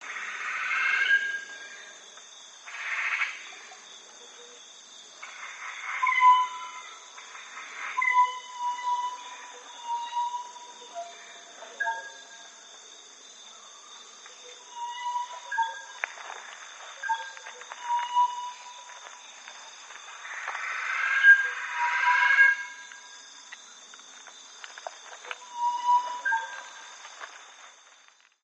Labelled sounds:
Malayan Black Magpie (Platysmurus leucopterus)
- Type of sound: song
- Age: adult
- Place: Mersing (near Jementah), Johor, Malaysia
- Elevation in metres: 50
- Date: 2017-06-17 17:00